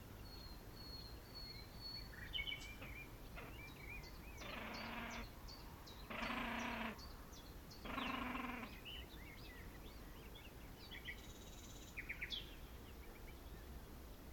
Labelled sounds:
Great Crested Grebe (Podiceps cristatus)
- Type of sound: call
- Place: Region Hannover (near Uetze), Niedersachsen, Germany
- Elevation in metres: 50
- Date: 2021-04-30 20:28
- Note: This was a former mystery which was solved. Recorded a start of overnight recording. Location: Nearby lake, dense bushes, gravel mining site close by. Olympus LS-P2- recording not modified